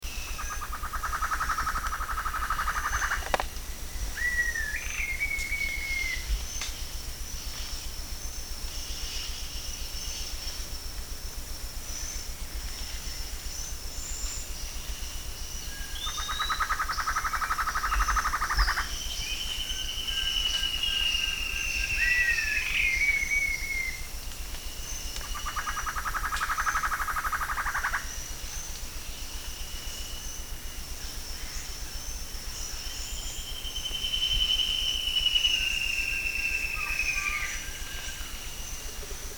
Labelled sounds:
Amazonian Antshrike (Thamnophilus amazonicus)
- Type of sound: song
- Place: Brazil Cristalino Jungle Lodge, MT, Brazil
- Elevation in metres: 240
- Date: 2004-04-28